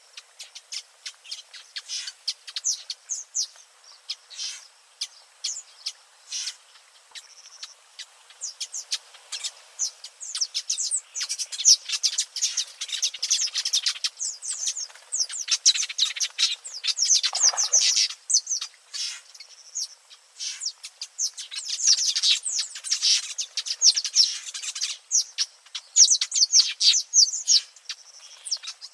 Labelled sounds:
Black-headed Weaver (Ploceus melanocephalus)